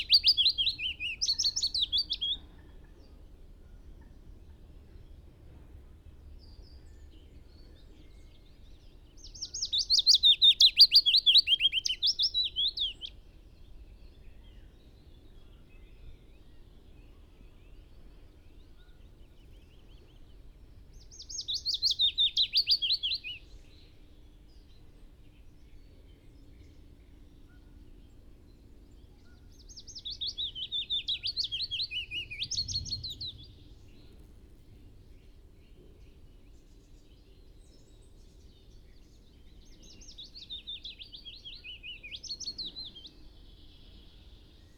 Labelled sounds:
Willow Warbler (Phylloscopus trochilus)
- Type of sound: song